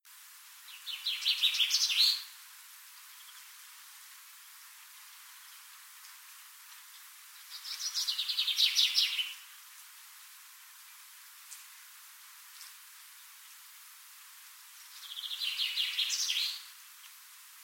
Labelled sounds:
Common Chaffinch (Fringilla coelebs)
- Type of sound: song
- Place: Maarssen, Maarssen, Utrecht, Netherlands
- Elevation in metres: 0
- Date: 2012-03-11 12:00